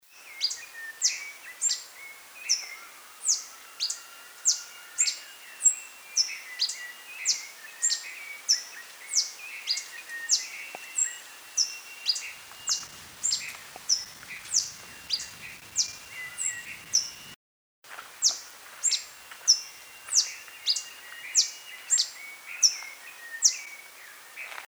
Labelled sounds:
Buff-throated Warbling Finch (Microspingus lateralis)
- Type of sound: song
- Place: Itatiaia National Park. Agulhas Negras road, Brazil
- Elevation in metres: 1780
- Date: 1997-09-19 14:39